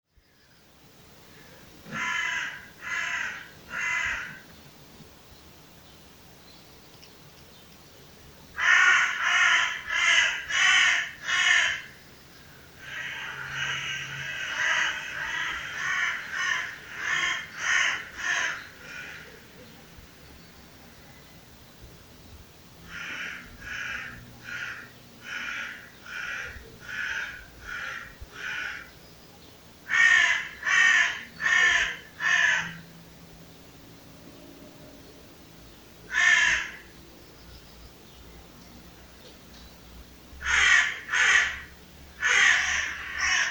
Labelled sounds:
Hooded Crow (Corvus cornix)
- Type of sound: call
- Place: Vrbanja, Banja Luka, Bosna i Hercegovina, Bosnia Herzegovina
- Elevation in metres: 160
- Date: 2018-07-01 05:00
- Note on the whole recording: Siva vrana